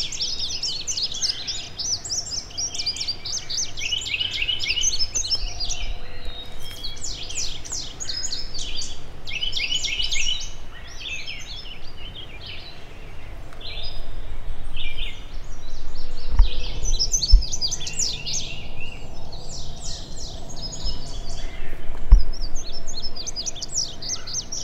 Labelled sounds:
Carolina Wren (Thryothorus ludovicianus)
- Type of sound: song